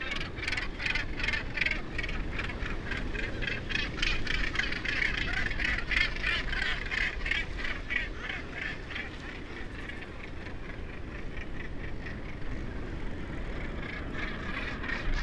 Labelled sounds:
Northern Gannet (Morus bassanus)